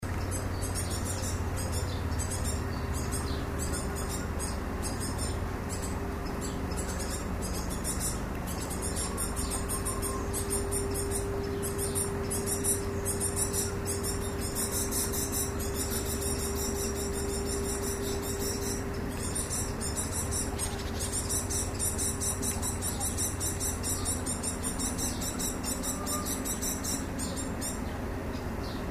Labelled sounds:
Great Tit (Parus major)
- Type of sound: juvenile calls
- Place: Lampertheim, Hessen, Germany
- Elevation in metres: 90
- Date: 2010-07-22 19:00